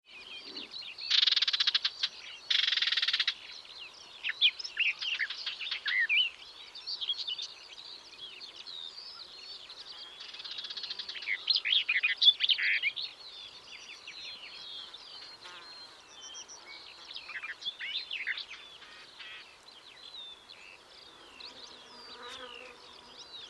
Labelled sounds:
Barred Warbler (Curruca nisoria)
- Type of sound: call, song
- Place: Parboäng, Öland, Sweden
- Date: 2009-05-21